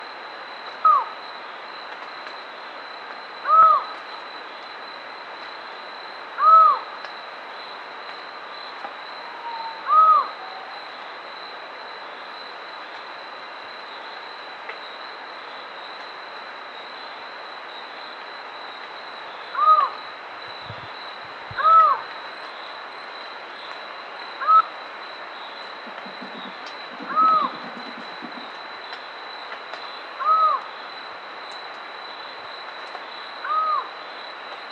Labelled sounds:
Collared Forest Falcon (Micrastur semitorquatus)
- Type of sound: song
- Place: Bremen-Cuchillas, Vereda Cruces, Filandia, Quindío, Colombia
- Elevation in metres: 1890
- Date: 2008-02-07 05:40
- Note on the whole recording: ID accurancy: 95%. Habitat: Subcanopy of low montane forest. Code: OHM023A_2545 Micrastur semitorquatus. Equipment: Marantz PMD 222 with Sennheiser ME 66, TDK 60 SA-II